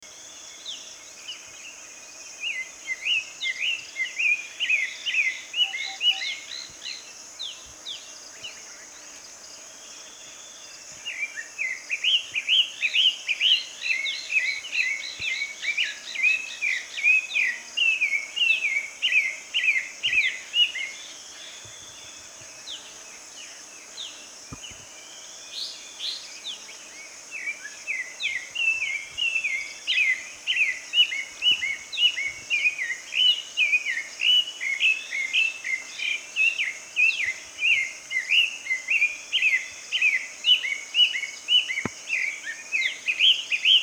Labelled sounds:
African Thrush (Turdus pelios)
- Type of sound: song
- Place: Lambwe Forest, Homa Bay County, Kenya
- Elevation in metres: 1300
- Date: 2020-03-07 14:00